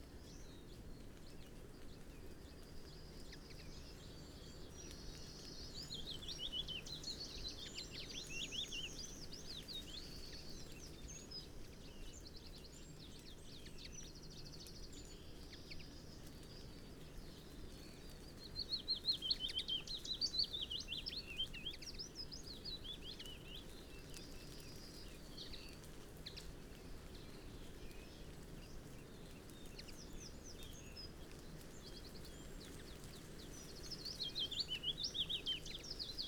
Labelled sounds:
Willow Warbler (Phylloscopus trochilus)
- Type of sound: song